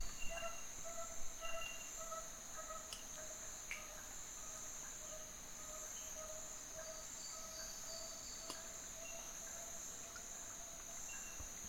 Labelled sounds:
Lyre-tailed Honeyguide (Melichneutes robustus)
- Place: Bakoumba, Lekoko, Haut-Ogooue, Gabon
- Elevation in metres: 600
- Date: 2022-06-17 09:00